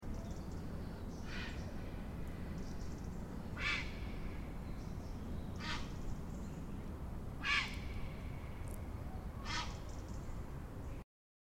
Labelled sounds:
Grey Heron (Ardea cinerea)
- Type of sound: call
- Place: Lyon, Rhône, Auvergne-Rhône-Alpes, France
- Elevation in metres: 170
- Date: 2018-11-04 09:30